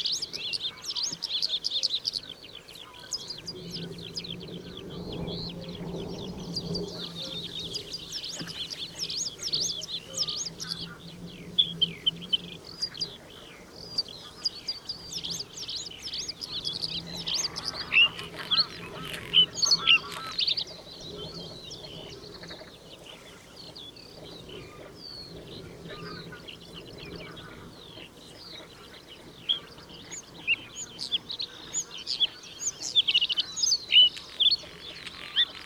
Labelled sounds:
Bluethroat (Luscinia svecica)
- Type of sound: song